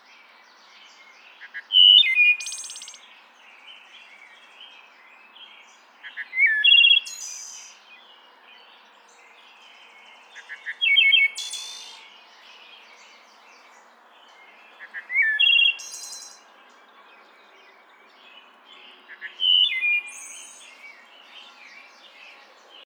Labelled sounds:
Wood Thrush (Hylocichla mustelina)
- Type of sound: song